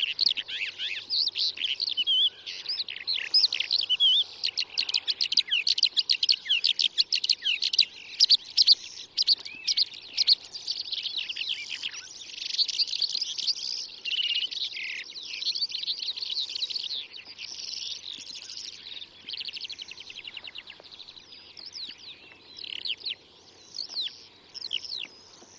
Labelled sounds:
Calandra Lark (Melanocorypha calandra)